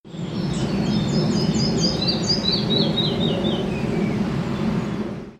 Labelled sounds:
Red-breasted Flycatcher (Ficedula parva)
- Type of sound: song
- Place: Noordwijk, Noordwijk, Zuid-Holland, Netherlands
- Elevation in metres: 10
- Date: 2015-05-22 12:00
- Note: Singing 2CY male (bird not red-breasted yet) . Bird was active on this spot for one day